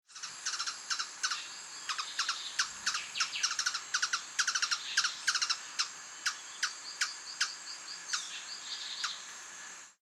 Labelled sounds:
Rufous-tailed Hummingbird (Amazilia tzacatl)
- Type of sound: call
- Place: Esquinas lodge, Piedras Blancas NP, Puntarenas, Costa Rica
- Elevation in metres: 100
- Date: 2010-03-20 15:00